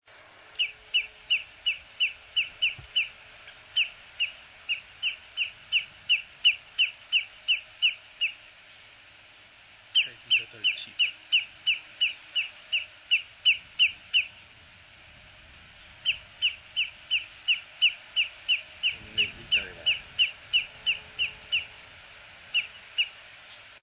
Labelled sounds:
Lesser Yellowlegs (Tringa flavipes)
- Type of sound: call
- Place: Lago Compensador, Confluencia, Neuquén, Argentina
- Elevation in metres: 340
- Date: 2005-01-10 09:00